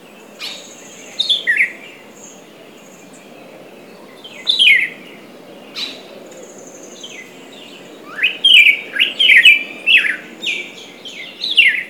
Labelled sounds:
Red-whiskered Bulbul (Pycnonotus jocosus)